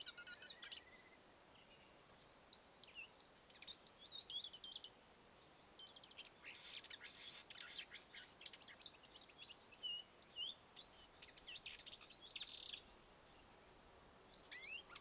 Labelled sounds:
Eastern Subalpine Warbler (Curruca cantillans)
- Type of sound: song